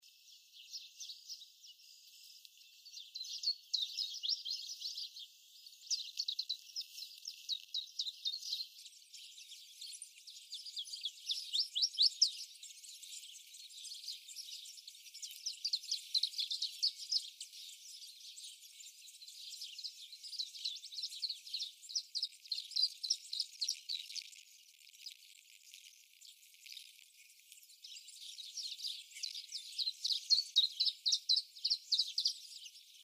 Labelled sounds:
Iberian Chiffchaff (Phylloscopus ibericus)
- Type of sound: song
- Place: Puebla de Alcocer, Spain
- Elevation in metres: 656
- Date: 2012-04-27 08:00